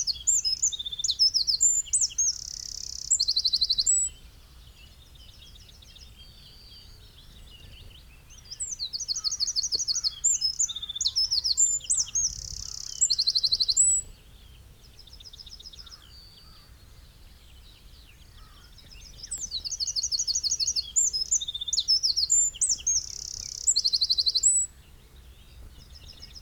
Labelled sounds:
Eurasian Wren (Troglodytes troglodytes)
- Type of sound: song